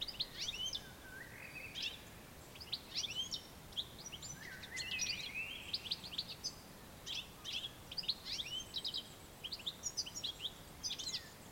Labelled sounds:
European Goldfinch (Carduelis carduelis)
- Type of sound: song